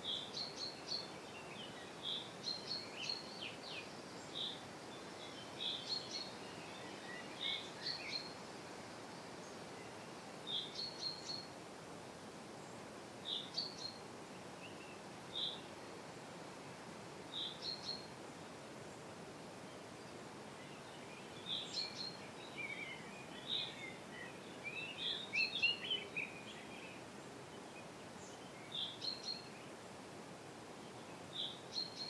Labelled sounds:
Common Chaffinch (Fringilla coelebs)
- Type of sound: call